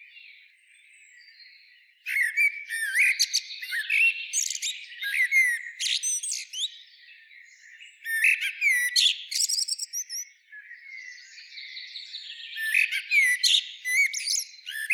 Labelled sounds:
Common Blackbird (Turdus merula)
- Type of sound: song